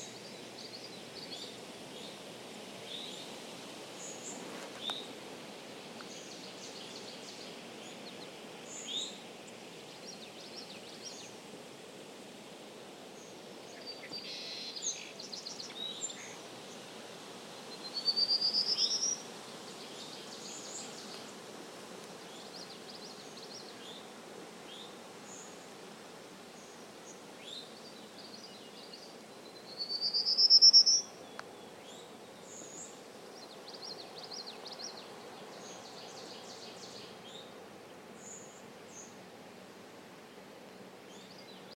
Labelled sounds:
Prairie Warbler (Setophaga discolor)
- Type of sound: song